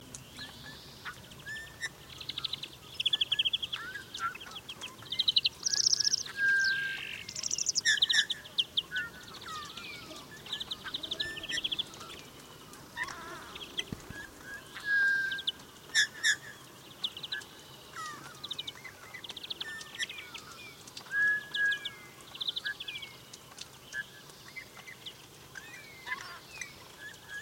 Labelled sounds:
Eurasian Bullfinch (Pyrrhula pyrrhula)
- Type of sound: song
- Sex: male
- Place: Straumsbukta SNI, Norway
- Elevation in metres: 10
- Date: 2018-04-04 17:00
- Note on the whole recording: Zoom F4 Telinga Pro-x PIP. -2C and snow on ground